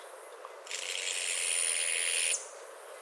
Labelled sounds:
Greater Sooty Owl (Tyto tenebricosa)
- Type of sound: call
- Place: Near Yabogema, Ibele trail, Papua, Indonesia
- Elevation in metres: 2700
- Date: 2017-10-03 04:00